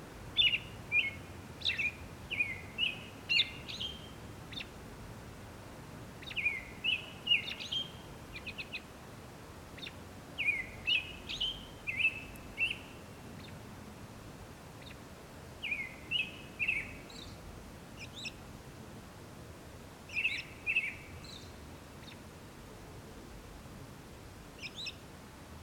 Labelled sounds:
American Robin (Turdus migratorius)